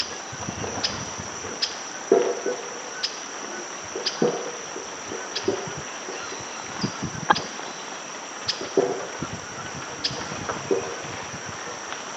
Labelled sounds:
Streaked Flycatcher (Myiodynastes maculatus)
- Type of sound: call
- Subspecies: solitarius
- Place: Cuyabeno National Park, Scumbios, Ecuador
- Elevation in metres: 220
- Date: 2013-05-06 10:40